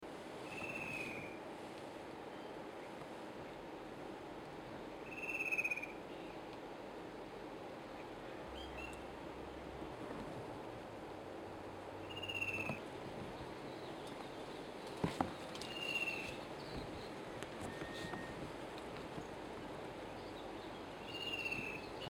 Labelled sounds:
Fan-tailed Cuckoo (Cacomantis flabelliformis)
- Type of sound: call
- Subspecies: flabelliformis
- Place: Newhaven, Victoria, Australia
- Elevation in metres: 10
- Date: 2013-01-23 06:00
- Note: A bird calling at dawn